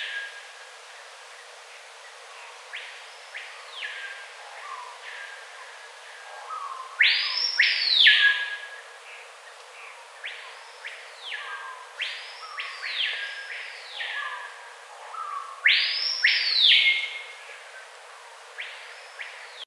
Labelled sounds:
Screaming Piha (Lipaugus vociferans)
- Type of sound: song